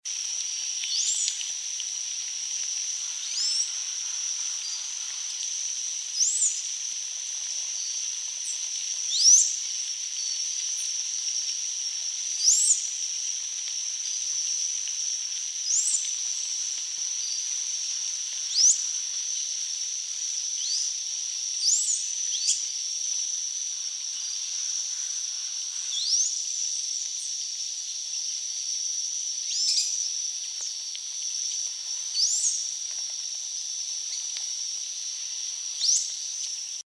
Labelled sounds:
Palm Tanager (Thraupis palmarum)
- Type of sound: call
- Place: Serra do Ouro, Estação Ecológica de Murici, Murici, Alagoas, Brazil
- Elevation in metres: 480
- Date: 2002-10-08 15:51
- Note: DCB 426-9a